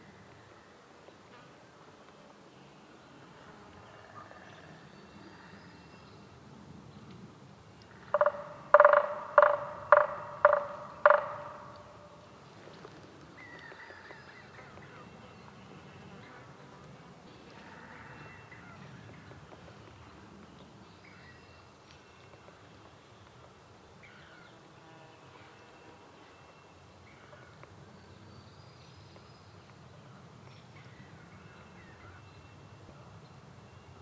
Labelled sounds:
Williamson's Sapsucker (Sphyrapicus thyroideus)
- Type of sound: drumming